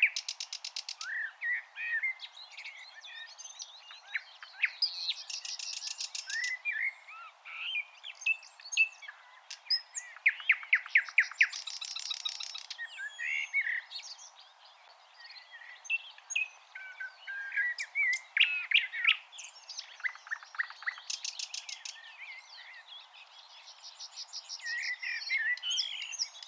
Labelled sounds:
Thrush Nightingale (Luscinia luscinia)
- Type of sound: song